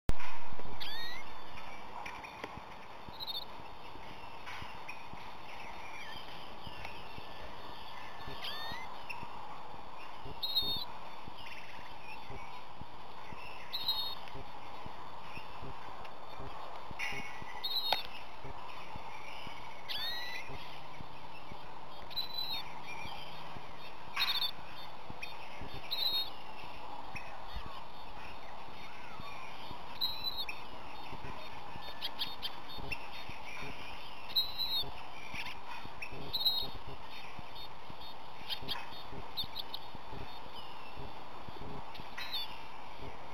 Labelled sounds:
Lesser Goldfinch (Spinus psaltria)
- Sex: male
- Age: adult
- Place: Taratara, Venezuela
- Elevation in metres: 40
- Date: 2019-11-30 09:00